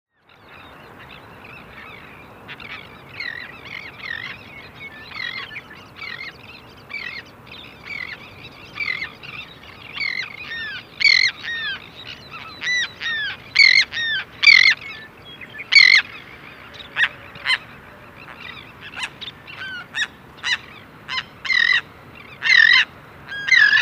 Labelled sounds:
Royal Tern (Thalasseus maximus)
- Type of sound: flight call
- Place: Tijuana Slough NWR, trail from south end of 5th street, Imperial Beach, California, United States
- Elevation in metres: 0
- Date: 2015-04-21 08:49
- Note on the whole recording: tandem flight display: they flew above estuary performing a parallel, synchronized flight, then they headed to ocean